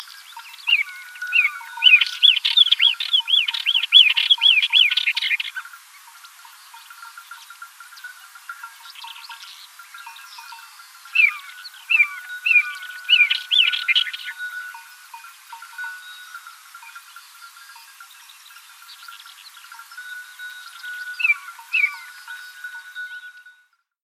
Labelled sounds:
Isabelline Wheatear (Oenanthe isabellina)
- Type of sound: song
- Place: Lesbos Prefecture, North Aegean, Egeo, Greece
- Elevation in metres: 360
- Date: 2014-04-23 14:00